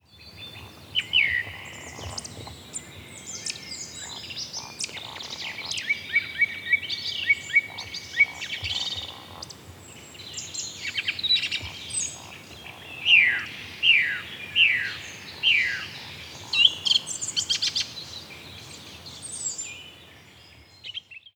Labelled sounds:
Eurasian Woodcock (Scolopax rusticola)
- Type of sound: song
- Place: Naturpark Stromberg-Heuchelberg, Baden-Württemberg, Germany
- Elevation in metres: 300
- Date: 2020-05-09 21:09